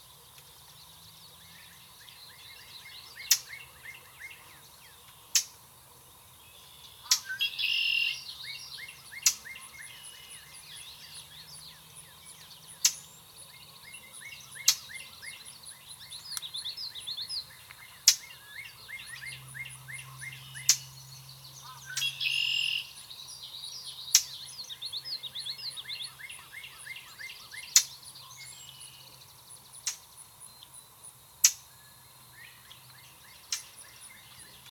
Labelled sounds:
Brown Thrasher (Toxostoma rufum)